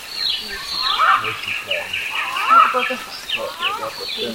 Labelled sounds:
Grey-headed Fish Eagle (Haliaeetus ichthyaetus)
- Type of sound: call
- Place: Tmat Boey, Preah Vihear Province, Cambodia
- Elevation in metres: 70
- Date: 2015-02-09 09:30